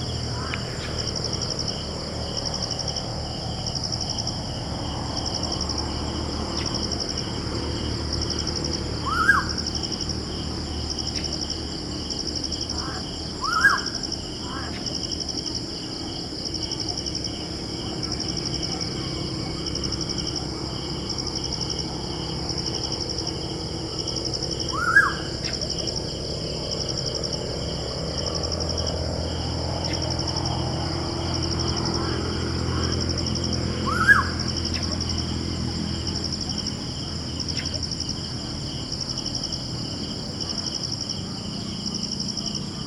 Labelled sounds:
Asian Koel (Eudynamys scolopaceus)
- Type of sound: call